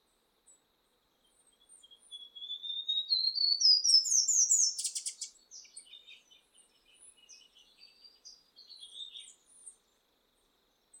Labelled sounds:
Yungas Warbler (Basileuterus punctipectus)
- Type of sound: song
- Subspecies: punctipectus
- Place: Florida, Departamento de Santa Cruz, Bolivia
- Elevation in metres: 2100
- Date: 2021-03-10 09:04